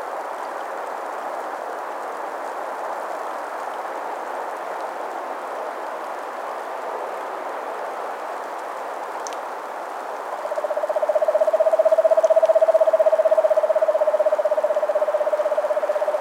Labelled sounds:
Eastern Screech Owl (Megascops asio)
- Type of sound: call